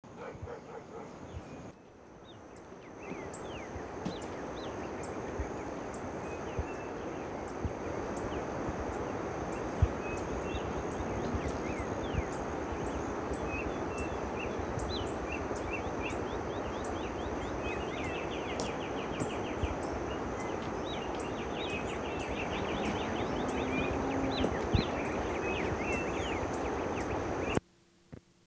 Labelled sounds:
Bananaquit (Coereba flaveola)
- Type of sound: call
- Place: Tibacuy, vereda siberia, Cundinamarca, Colombia
- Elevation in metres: 1120
- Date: 2007-02-12 08:30
- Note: Vocalizacion mientras se hallaba forrajeando en flortes de Acacia